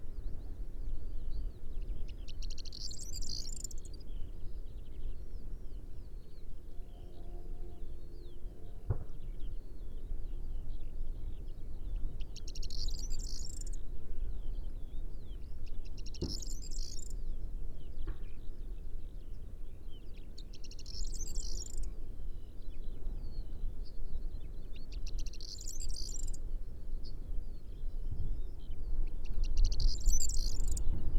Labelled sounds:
Corn Bunting (Emberiza calandra)
- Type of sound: song